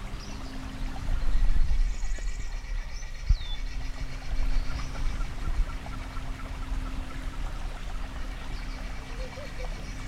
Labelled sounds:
Kurrichane Thrush (Turdus libonyana)
- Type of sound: alarm call